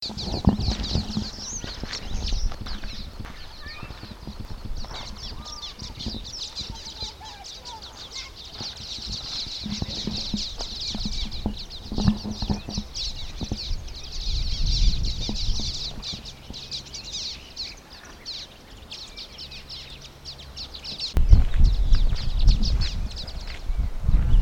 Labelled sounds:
Common Waxbill (Estrilda astrild)
- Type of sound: call
- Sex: male
- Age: adult
- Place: Osspruit, Maselspoort areaa, Free State, South Africa
- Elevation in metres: 1300
- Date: 2021-03-19 08:00